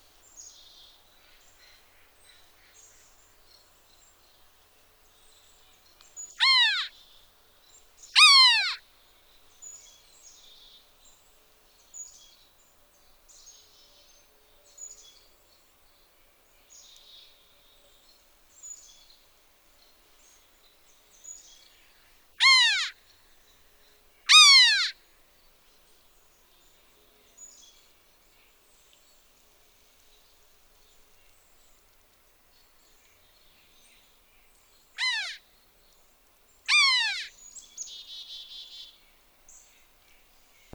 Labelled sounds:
Cooper's Hawk (Accipiter cooperii)
- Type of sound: call